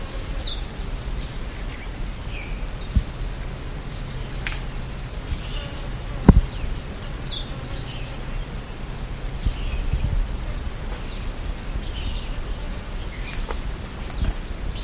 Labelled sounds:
Hume's Leaf Warbler (Phylloscopus humei)
- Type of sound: call, song
- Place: Hong Kong, China
- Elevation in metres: 200
- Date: 2020-11-08 13:00